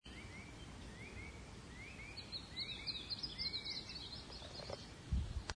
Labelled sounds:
Bright-rumped Attila (Attila spadiceus)
- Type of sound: call
- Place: Jungle Melaque, Cihuatlán, Jalisco, Mexico
- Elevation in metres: 70
- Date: 2020-05-29 09:00